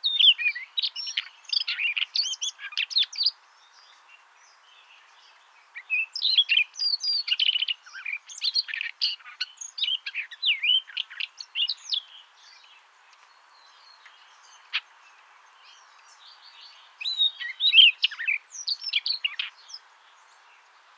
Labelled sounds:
Siberian Rubythroat (Calliope calliope)
- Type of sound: subsong